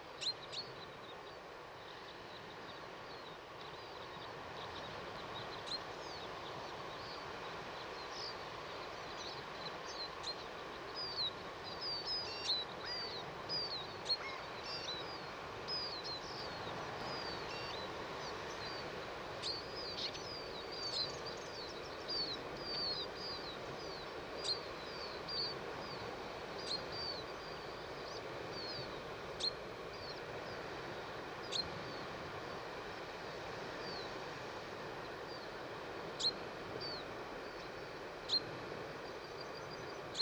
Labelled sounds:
Red Crossbill (Loxia curvirostra)
- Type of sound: flight call